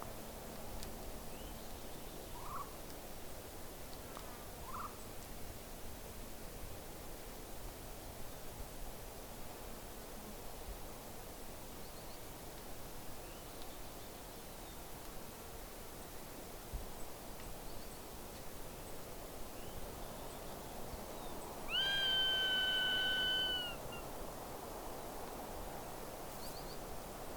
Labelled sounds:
Zone-tailed Hawk (Buteo albonotatus)
- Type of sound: call